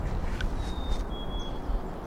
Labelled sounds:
Black-capped Chickadee (Poecile atricapillus)
- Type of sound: song
- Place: Ile Sainte-Hélène, Canada
- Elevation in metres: 10
- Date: 2015-03-11 11:00